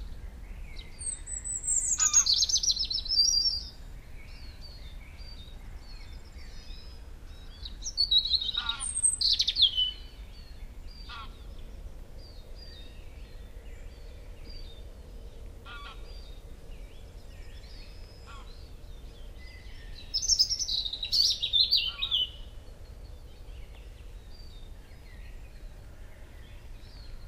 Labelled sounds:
European Robin (Erithacus rubecula)
- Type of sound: song